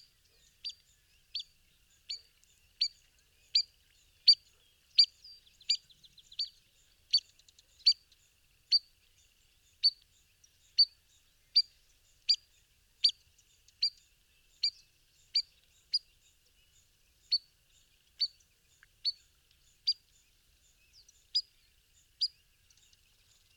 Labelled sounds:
Spotted Sandpiper (Actitis macularius)
- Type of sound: alarm call